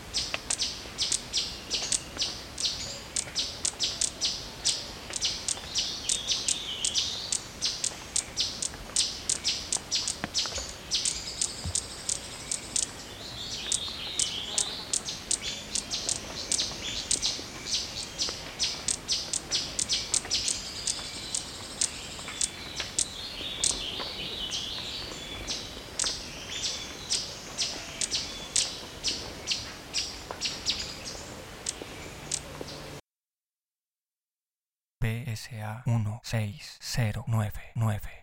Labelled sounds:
Speckled Hummingbird (Adelomyia melanogenys)
- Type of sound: call